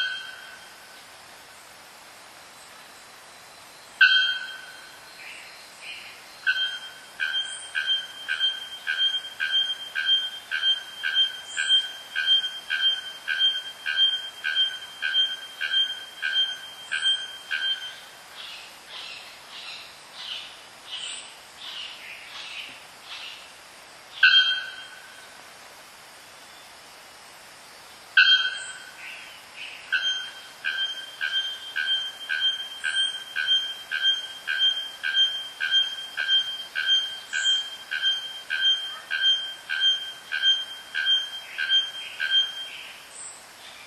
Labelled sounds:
Bare-throated Bellbird (Procnias nudicollis)
- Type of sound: song